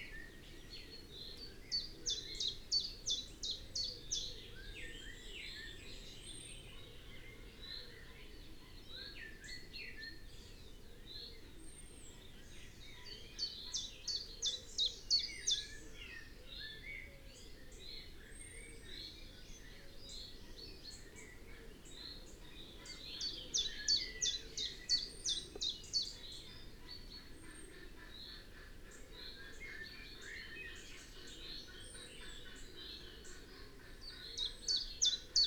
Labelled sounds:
Common Chiffchaff (Phylloscopus collybita)
- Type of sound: song